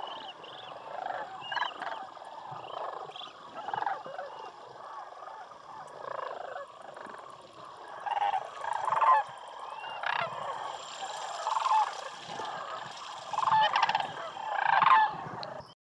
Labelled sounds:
Sandhill Crane (Antigone canadensis)
- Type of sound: call